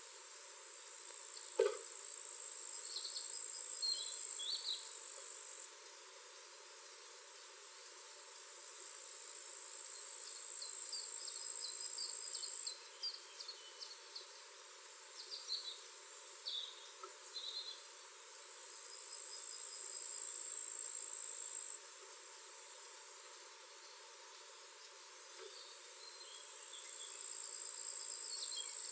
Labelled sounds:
European Robin (Erithacus rubecula)
- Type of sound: song